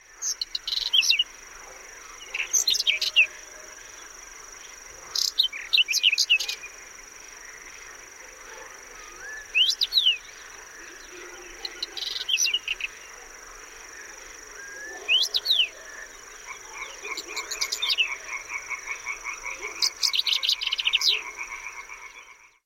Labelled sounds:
Whinchat (Saxicola rubetra)
- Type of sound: song
- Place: Gmina Białowieża (near Budy), hajnowski, podlaskie, Poland
- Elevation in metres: 160
- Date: 2011-05-22 07:00